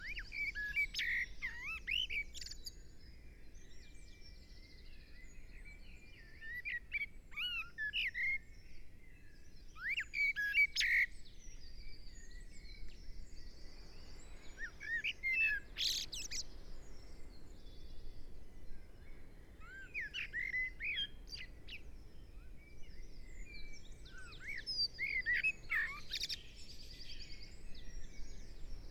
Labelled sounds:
Common Blackbird (Turdus merula)
- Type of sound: song
- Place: Ryedale District (near Helperthorpe), North Yorkshire, England, United Kingdom
- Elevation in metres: 80
- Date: 2015-04-29 05:00